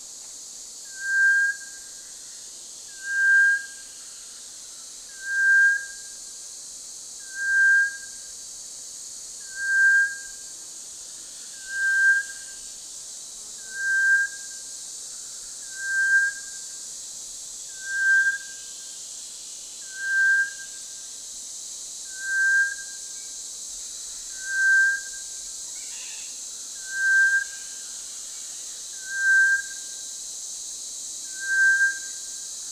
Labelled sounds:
East Coast Boubou (Laniarius sublacteus)
- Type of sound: song